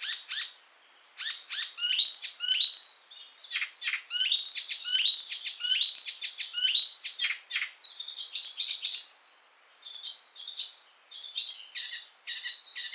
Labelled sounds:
Icterine Warbler (Hippolais icterina)